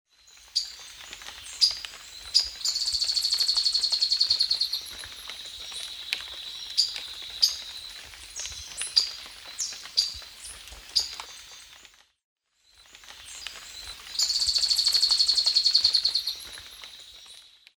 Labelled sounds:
Streaked Tuftedcheek (Pseudocolaptes boissonneautii)
- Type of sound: call, song
- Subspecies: oberholseri
- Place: Napo: upper Cordillera de los Huacamayos, Ecuador
- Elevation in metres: 2200
- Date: 1995-03-25
- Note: Moore et al. 2013: Bird Sounds of Ecuador DVD Song looped once